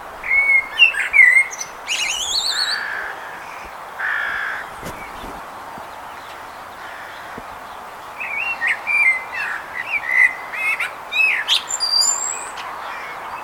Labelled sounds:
Common Blackbird (Turdus merula)
- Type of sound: song